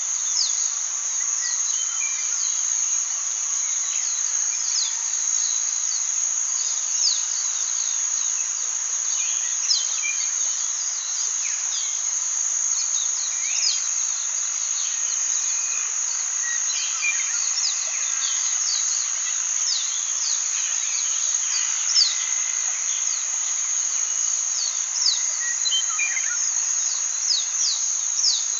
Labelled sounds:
Western Meadowlark (Sturnella neglecta)